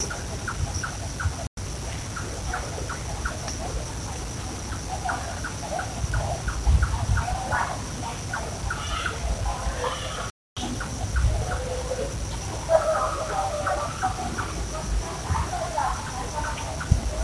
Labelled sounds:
Jungle Nightjar (Caprimulgus indicus)
- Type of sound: call
- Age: adult, uncertain
- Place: Dhanpuri, Panchmahal, Gujarat, India
- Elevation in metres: 120
- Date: 2021-02-20 19:00